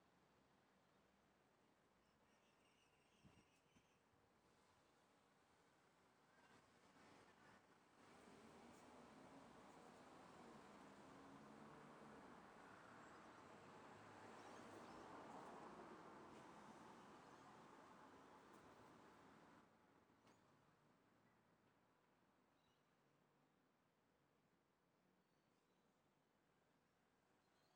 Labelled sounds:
Common Myna (Acridotheres tristis)
- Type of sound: song